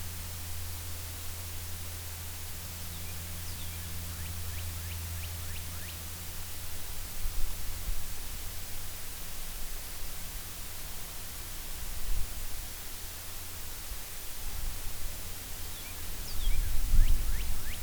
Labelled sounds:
Northern Cardinal (Cardinalis cardinalis)
- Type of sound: song